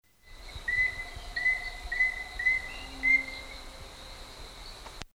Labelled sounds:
Chestnut-naped Antpitta (Grallaria nuchalis)
- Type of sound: call
- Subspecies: ruficeps
- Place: Hacienda Las Cruces, area La Ceja-Toche, Mpio Ibague, Tolima, Colombia
- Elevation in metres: 2500
- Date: 1998-06-20 18:13